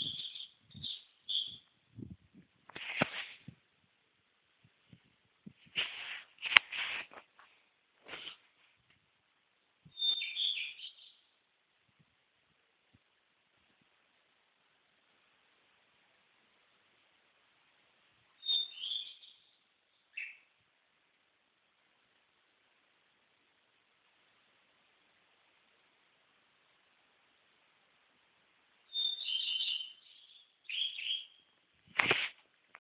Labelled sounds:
Common Redstart (Phoenicurus phoenicurus)
- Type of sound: song